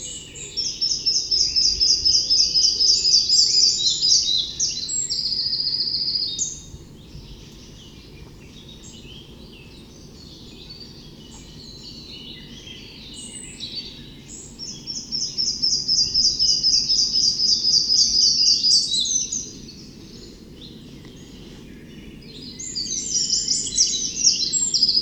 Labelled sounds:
Red-breasted Flycatcher (Ficedula parva)
- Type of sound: song
- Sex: male
- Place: Håkansboda, Stråssa, Örebro län, Sweden
- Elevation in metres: 200
- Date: 2017-06-03 05:40